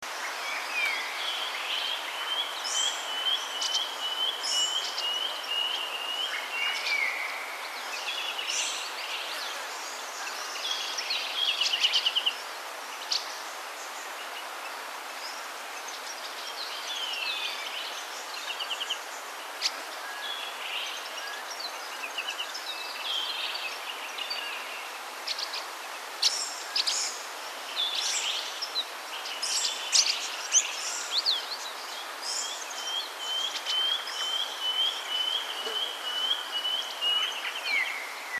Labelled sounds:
Shining Bronze Cuckoo (Chrysococcyx lucidus)
- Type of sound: song
- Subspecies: lucidus
- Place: Stirling Range NP, WA, Australia
- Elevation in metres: 230
- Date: 2009-10-23